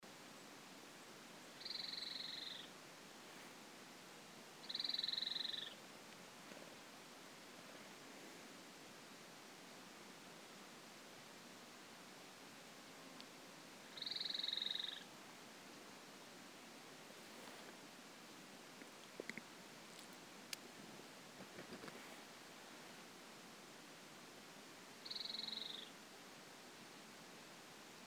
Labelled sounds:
Perija Tapaculo (Scytalopus perijanus)
- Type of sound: call
- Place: Sabana Rubia, Perijá, mpio. Manaure, depto. Cesar, Colombia
- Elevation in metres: 3000
- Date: 2016-05-11 06:00